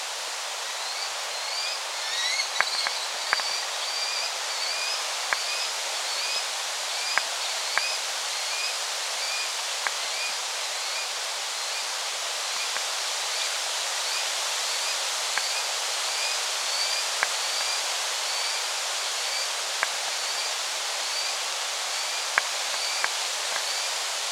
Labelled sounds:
Amur Falcon (Falco amurensis)
- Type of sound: flight call